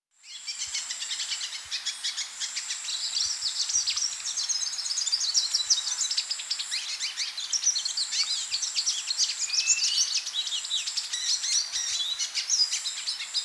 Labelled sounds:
Olivaceous Siskin (Spinus olivaceus)
- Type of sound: song
- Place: Abra Patricia road, San Martín, Peru
- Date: 2007-12-31 12:30
- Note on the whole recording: ID certainty 100%. (Archiv. tape 524 side A track 47 seq. A)